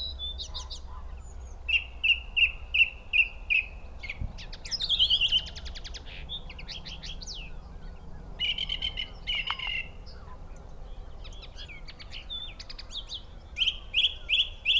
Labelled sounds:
Song Thrush (Turdus philomelos)
- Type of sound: song